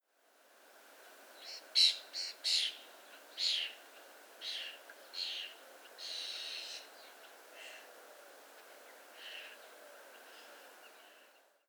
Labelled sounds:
Common Starling (Sturnus vulgaris)
- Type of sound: call, flight call
- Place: Tychy Hetmańska (near Tychy), Tychy, śląskie, Poland
- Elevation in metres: 260
- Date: 2020-05-23 06:25